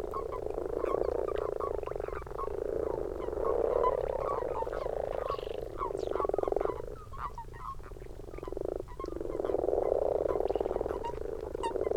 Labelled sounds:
Common Frog (Rana temporaria)
- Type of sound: advertisement call